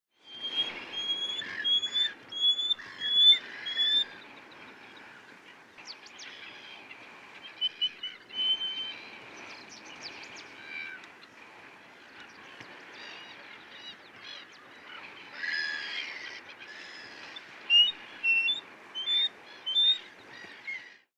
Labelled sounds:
Magellanic Oystercatcher (Haematopus leucopodus)
- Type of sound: call
- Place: San Gregorio region, XII Región, Chile
- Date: 2018-12-12 10:00